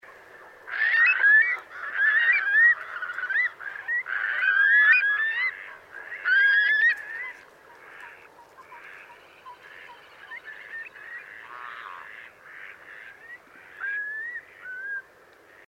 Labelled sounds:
Eurasian Curlew (Numenius arquata)
- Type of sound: flight call
- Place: El Baix Ebre (near L'Ampolla), Tarragona, Catalunya, Spain
- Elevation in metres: 0
- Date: 2019-03-04 17:00